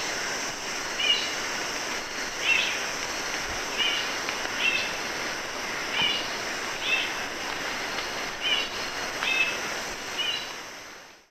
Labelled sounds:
Grey-eyed Bulbul (Iole propinqua)
- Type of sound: song